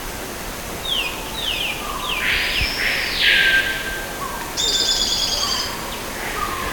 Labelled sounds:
Southern Beardless Tyrannulet (Camptostoma obsoletum)
- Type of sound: song
- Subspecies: napaeum
- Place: Turtle Mountain, Iwokrama River Lodge, Guyana
- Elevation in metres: 240
- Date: 2016-01-23 08:00